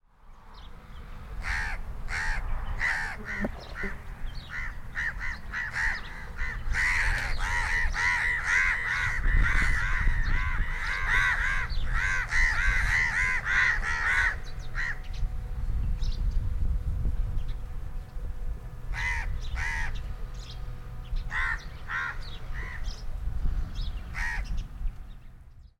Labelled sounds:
House Crow (Corvus splendens)
- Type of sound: call, flight call
- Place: Dalma, Abu Dhabi, United Arab Emirates
- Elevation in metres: 10
- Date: 2021-12-14 08:00